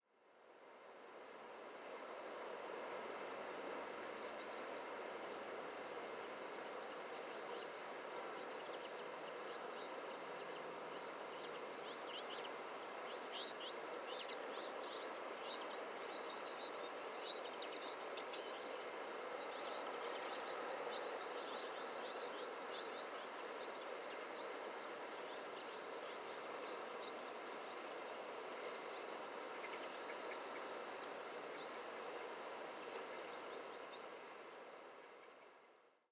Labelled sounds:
Twite (Linaria flavirostris)
- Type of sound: flight call
- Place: Landsort, Nynäshamn Municipality, Stockholms län, Sweden
- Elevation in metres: 10
- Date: 2022-10-20 09:30